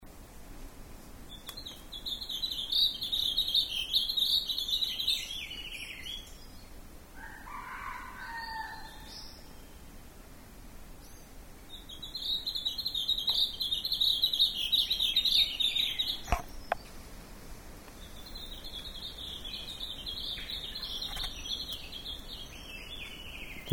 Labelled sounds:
Turquoise Flycatcher (Eumyias panayensis)
- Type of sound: song
- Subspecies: meridionalis
- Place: Sulawesi: nr Molino, Lompobattang Mts, Indonesia
- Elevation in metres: 1240
- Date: 2011-08-27 08:40